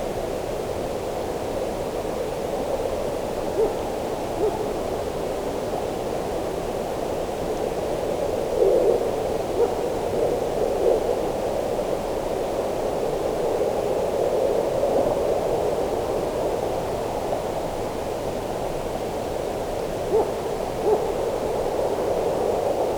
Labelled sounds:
Ural Owl (Strix uralensis)